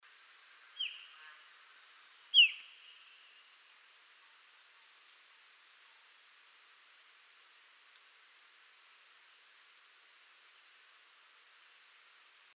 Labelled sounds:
Guatemalan Tyrannulet (Zimmerius vilissimus)
- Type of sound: call
- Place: Campamento El Triunfo, Chiapas, Mexico
- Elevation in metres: 2000
- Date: 2015-03-26 10:25